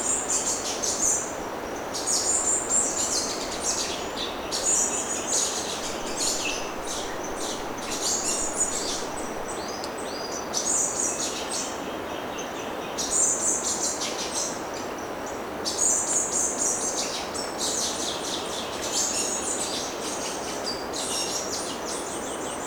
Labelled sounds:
Ochre-breasted Tanager (Chlorothraupis stolzmanni)